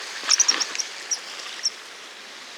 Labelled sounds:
White-rumped Sandpiper (Calidris fuscicollis)
- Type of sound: flight call
- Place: Île-de-Sein, Finistère, Bretagne, France
- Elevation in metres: 0
- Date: 2019-10-12 09:00